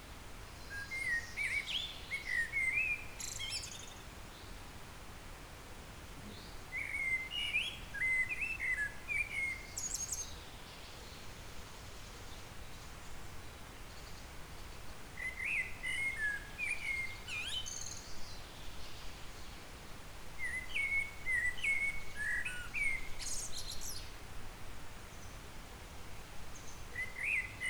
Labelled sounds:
Common Blackbird (Turdus merula)
- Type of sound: song